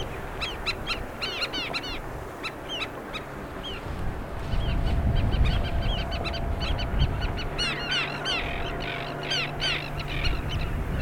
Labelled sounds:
Antarctic Tern (Sterna vittata)